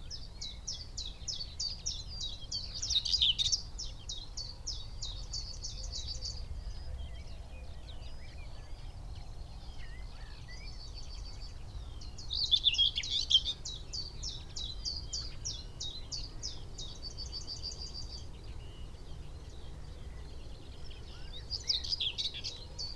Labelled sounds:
Common Chiffchaff (Phylloscopus collybita)